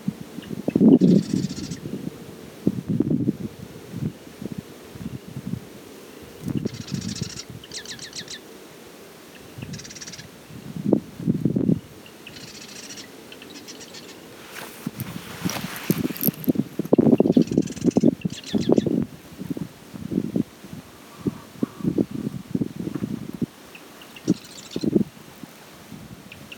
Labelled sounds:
Marsh Wren (Cistothorus palustris)
- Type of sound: song